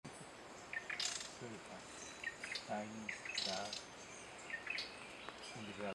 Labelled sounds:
Grey-breasted Wood Wren (Henicorhina leucophrys)
- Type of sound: man quietly talking, song
- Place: Mindo (near San Carlos), San Miguel de los Bancos, Pichincha, Ecuador
- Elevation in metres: 1300
- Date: 2012-03-08 08:00
- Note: Habitat: cloud forest Audio: no modification Thank you very much to the generous help of Niels Krabb for the ID of this species!